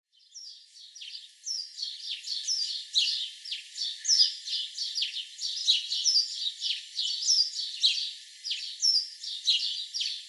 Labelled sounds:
House Sparrow (Passer domesticus)
- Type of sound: song
- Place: Brummen, Kampweg (near Brummen), Brummen, Gelderland, Netherlands
- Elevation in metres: 10
- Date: 2019-04-20 11:00